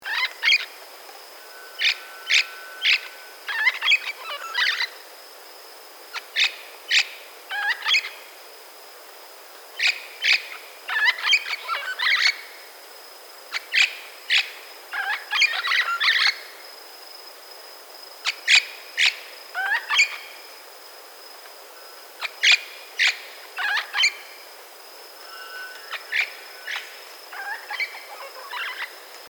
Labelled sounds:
Orange-winged Amazon (Amazona amazonica)
- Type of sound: call
- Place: La Escalera, Sierra de Lema, Bolívar, Venezuela
- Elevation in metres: 1300
- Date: 2008-07-09 08:00